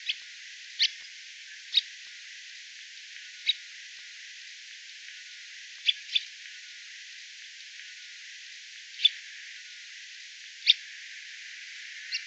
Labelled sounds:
Kittlitz's Plover (Charadrius pecuarius)
- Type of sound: call, flight call
- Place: Morondava, Morondava, Toliara, Madagascar
- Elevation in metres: 0
- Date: 2015-11-22 06:30